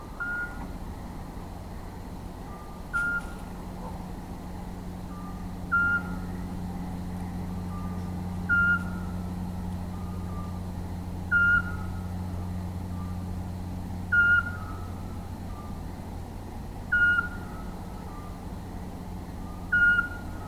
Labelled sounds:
Eurasian Scops Owl (Otus scops)
- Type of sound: song
- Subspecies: scops
- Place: Île de Ré, France
- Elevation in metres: 0
- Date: 2015-05-04 00:00